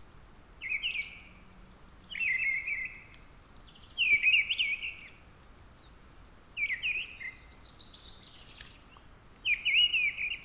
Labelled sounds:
Mistle Thrush (Turdus viscivorus)
- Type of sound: song